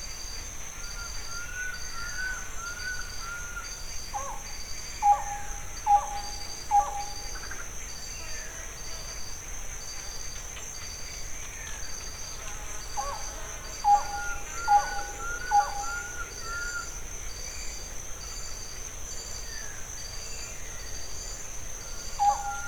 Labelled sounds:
Amazonian Antpitta (Hylopezus berlepschi)
- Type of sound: song